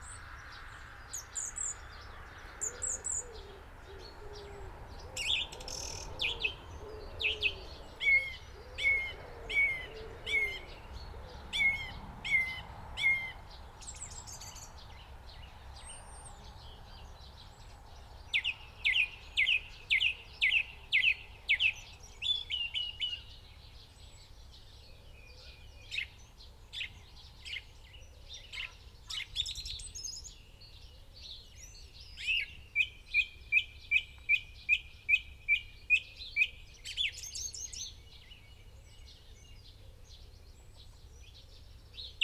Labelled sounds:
Song Thrush (Turdus philomelos)
- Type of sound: song